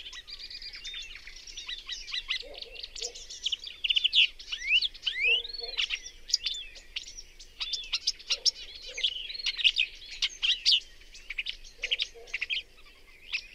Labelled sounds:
Marsh Warbler (Acrocephalus palustris)
- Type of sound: song